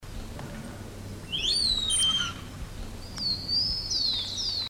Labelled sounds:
Dusky Piha (Lipaugus fuscocinereus)
- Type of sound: call
- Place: Finca La Selva (Quebrada San Jose), sobre Toche, Cajamarca, Tolima, Colombia
- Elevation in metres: 2600
- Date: 1998-07-14 07:02